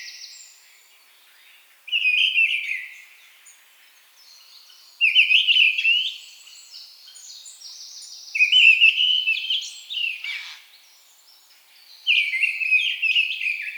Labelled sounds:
Mistle Thrush (Turdus viscivorus)
- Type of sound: song